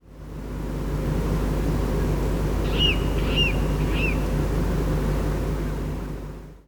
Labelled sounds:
Water Rail (Rallus aquaticus)
- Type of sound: nocturnal flight call
- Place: Nävekvarn, Nyköping Municipality, Södermanlands län, Sweden
- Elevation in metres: 40
- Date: 2021-05-02 01:39
- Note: Night migration recording, nocmig